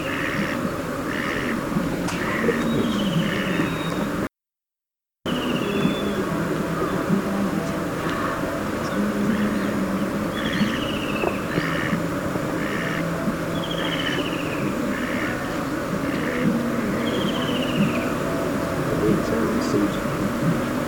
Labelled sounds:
Indian Spot-billed Duck (Anas poecilorhyncha)
- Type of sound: call
- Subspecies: poecilorhyncha
- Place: WII Nature trail pond, Dehradun, Uttarakhand, India
- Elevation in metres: 600
- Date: 2019-04-13 16:55